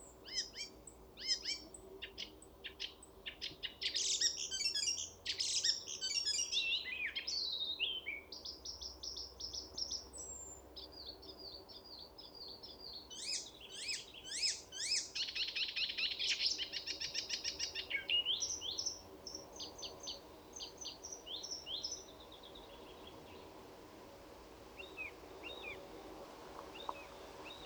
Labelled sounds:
Icterine Warbler (Hippolais icterina)
- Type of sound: song